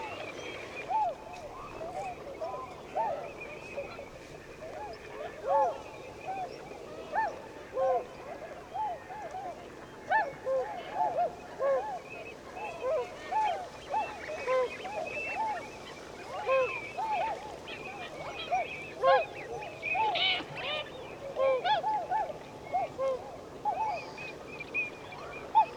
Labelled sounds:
Tundra Swan (Cygnus columbianus)